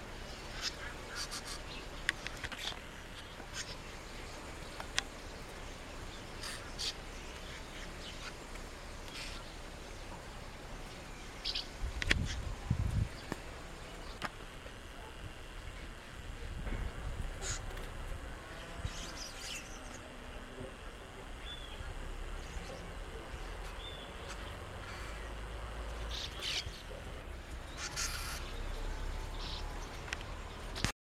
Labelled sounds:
Common House Martin (Delichon urbicum)
- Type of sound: call